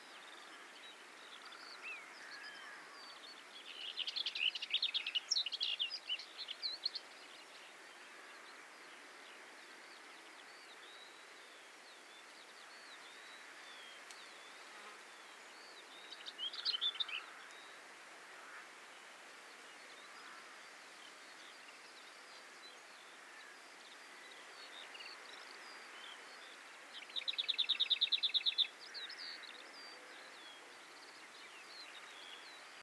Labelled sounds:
Lesser Whitethroat (Curruca curruca)